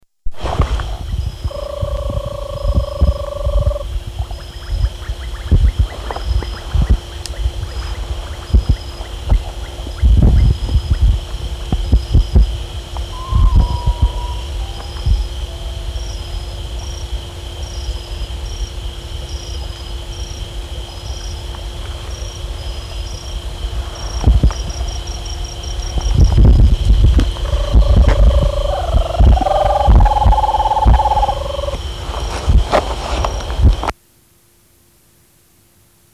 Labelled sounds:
West Peruvian Screech Owl (Megascops roboratus)
- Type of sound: song
- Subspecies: roboratus
- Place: Tamborapa, Cajamarca, Peru
- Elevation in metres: 795
- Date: 2007-10-04 04:55
- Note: Pair response to playback